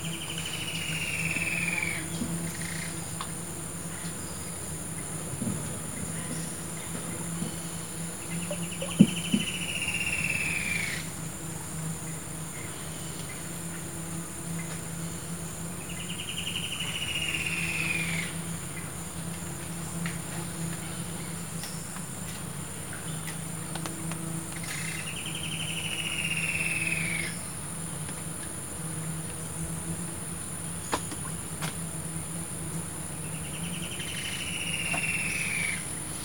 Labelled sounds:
Leaden Antwren (Myrmotherula assimilis)
- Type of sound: song
- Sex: male
- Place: Laguna Tarapoto, Puerto Nariño, Amazonas, Colombia
- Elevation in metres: 80
- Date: 2021-07-07 11:00
- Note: A bird calling from flooded forest at the entrance of the Tarapoto lagoon